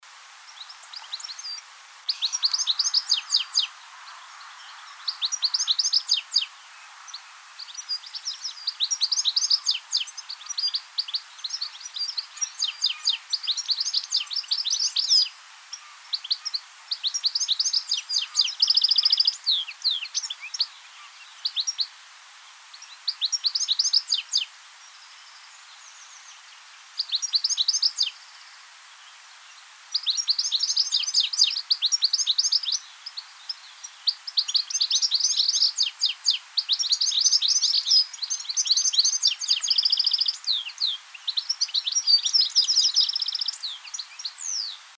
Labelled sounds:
European Goldfinch (Carduelis carduelis)
- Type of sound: song
- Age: adult
- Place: RSPB Titchwell, Norfolk, England, United Kingdom
- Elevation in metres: 0
- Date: 2018-05-18 08:00